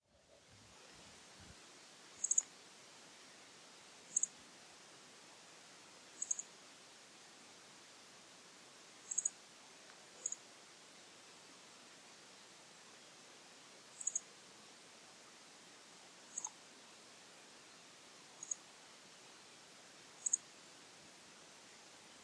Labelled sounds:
Dark-eyed Junco (Junco hyemalis)
- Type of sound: call, flight call
- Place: Joshua Tree Road Scenic Byway, Washington County, Utah, United States
- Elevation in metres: 1300
- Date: 2012-11-25 07:27
- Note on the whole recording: More info